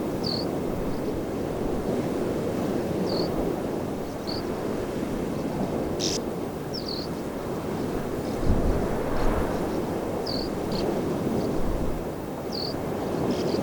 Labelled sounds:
Eurasian Skylark (Alauda arvensis)
- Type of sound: call